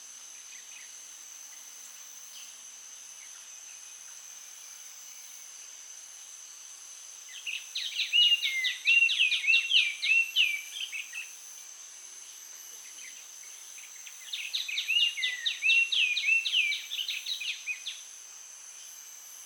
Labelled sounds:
Sooty-capped Babbler (Malacopteron affine)
- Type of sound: song